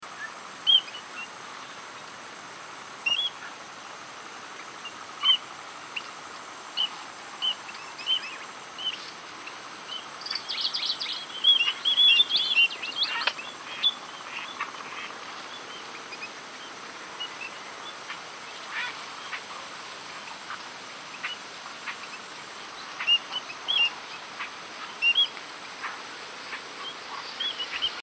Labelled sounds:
Chestnut Munia (Lonchura atricapilla)
- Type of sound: call
- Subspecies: jagori
- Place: Luzon; Pampanga Province, Candaba Swamp, Philippines
- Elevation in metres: 10
- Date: 2009-12-06
- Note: Previously published on AVoCet as AV8108